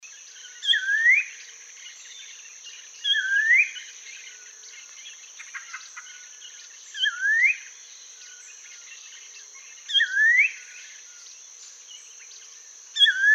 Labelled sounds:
Clay-colored Thrush (Turdus grayi)
- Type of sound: call, song
- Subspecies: grayi
- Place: Paval, Chiapas, Mexico
- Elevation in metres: 500
- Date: 2015-03-29 08:41
- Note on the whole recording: Phillips 1991 p. 68 gives Mapastepec for this subspecies, leaving it very close to linnaei at El Triunfo; not sure what is going on, and I did not know enough at the time to examine them closely